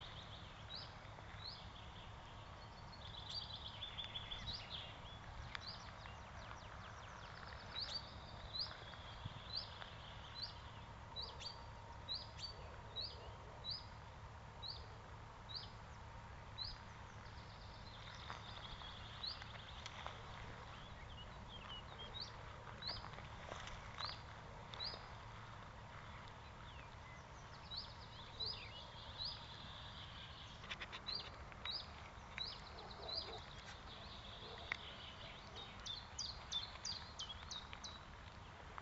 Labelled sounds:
Common Chiffchaff (Phylloscopus collybita)
- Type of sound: call, song
- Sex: male
- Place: Zvenigovsky District, Mari El Republic, Russian Federation
- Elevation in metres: 60
- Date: 2013-05-09 09:00